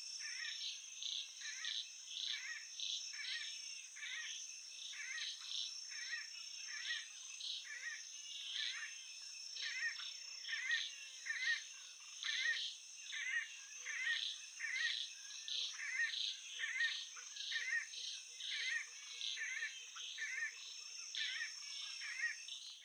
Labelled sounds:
Yellow-browed Camaroptera (Camaroptera superciliaris)
- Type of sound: song